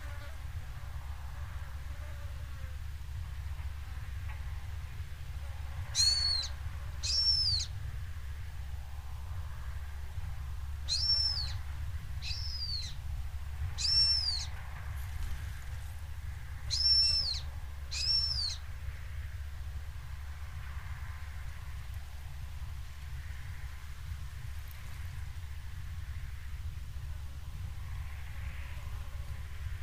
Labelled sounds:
Montagu's Harrier (Circus pygargus)
- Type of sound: call